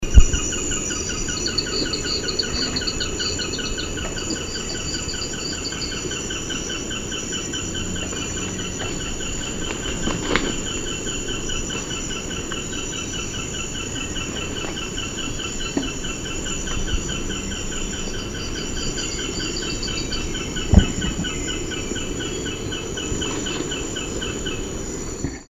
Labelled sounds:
El Oro Tapaculo (Scytalopus robbinsi)
- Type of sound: song, fast song
- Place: El Oro: Reserva Buenaventura 9 km WNW Piñas, Ecuador
- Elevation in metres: 900
- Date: 1991-04-16 08:25